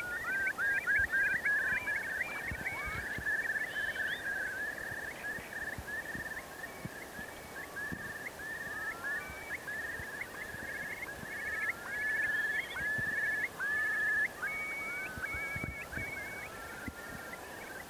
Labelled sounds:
Eurasian Curlew (Numenius arquata)
- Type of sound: song